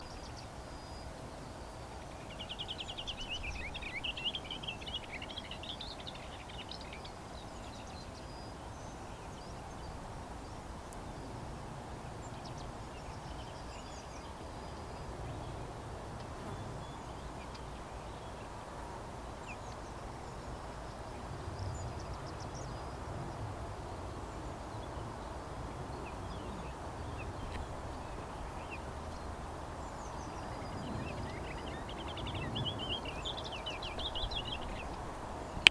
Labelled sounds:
Booted Warbler (Iduna caligata)
- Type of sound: song
- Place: Rieselfeld Karolinenhöhe, Gatow, Brandenburg, Germany
- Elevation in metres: 40
- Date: 2013-06-18 16:30